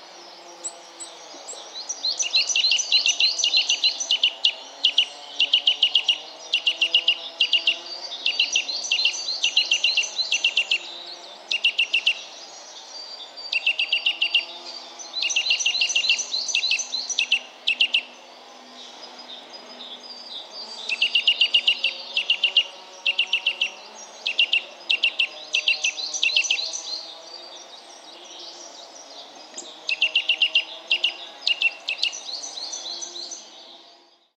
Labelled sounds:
Eurasian Nuthatch (Sitta europaea)